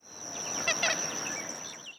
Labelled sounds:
Common Moorhen (Gallinula chloropus)
- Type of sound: call
- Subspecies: pyrrhorrhoa
- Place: Etang du Gol, Saint-Louis, Reunion Island, France
- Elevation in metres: 10
- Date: 2017-09-23 17:45